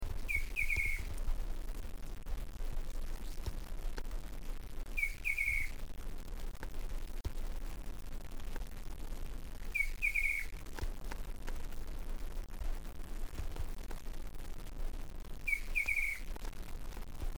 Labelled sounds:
Equatorial Antpitta (Grallaria saturata)
- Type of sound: song
- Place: Cajanuma, Podocarpus NP, Ecuador
- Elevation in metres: 3000
- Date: 2003-06-03 7:00